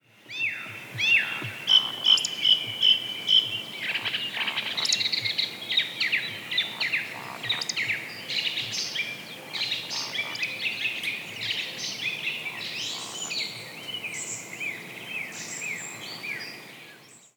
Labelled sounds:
Eurasian Woodcock (Scolopax rusticola)
- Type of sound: song
- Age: adult
- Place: Naturpark Stromberg-Heuchelberg, Baden-Württemberg, Germany
- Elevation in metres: 300
- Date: 2020-05-21 21:19
- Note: Shortly after the two callers of XC590039 have disappeared, this songster flies from east to west. High-pass filter 100 Hz 48 dB, Volume +10 dB